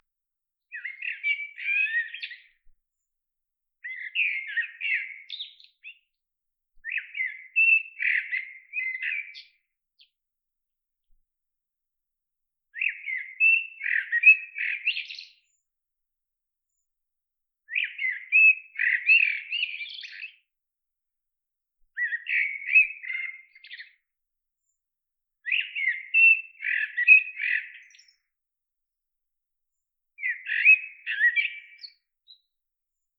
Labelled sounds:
Common Blackbird (Turdus merula)
- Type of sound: song
- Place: Podkowa Leśna, Grodzisk Mazowiecki County, Masovian Voivodeship, Poland
- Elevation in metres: 130
- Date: 2024-03-07 17:00